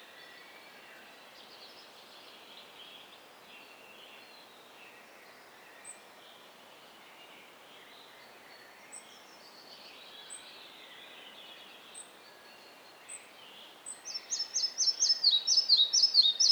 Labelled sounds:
Red-breasted Flycatcher (Ficedula parva)
- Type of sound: song